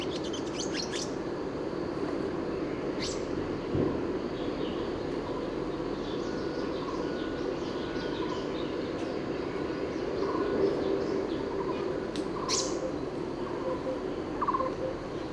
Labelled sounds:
Black-naped Monarch (Hypothymis azurea)
- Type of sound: call
- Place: Botany Garden of Endemic Species Research Institude, Jiji Township, Nantou County, Taiwan Province, Taiwan
- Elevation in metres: 260
- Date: 2018-03-16 07:27
- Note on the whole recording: Telinga Stereo MK2 with Tascam DR-100MKIII This is a female. ~10m far from microphone